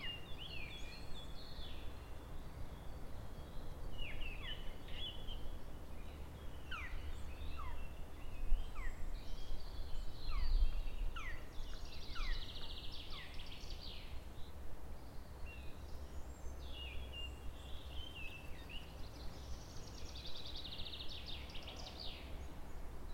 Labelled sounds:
Black Woodpecker (Dryocopus martius)